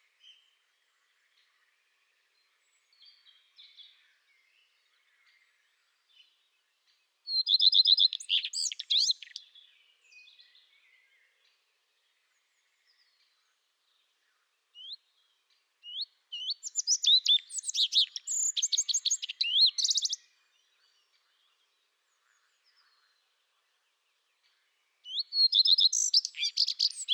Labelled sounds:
Common Redstart (Phoenicurus phoenicurus)
- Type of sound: song